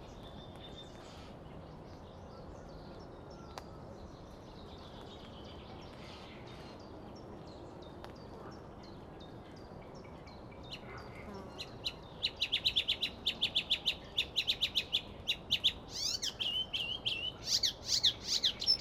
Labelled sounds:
Icterine Warbler (Hippolais icterina)
- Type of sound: song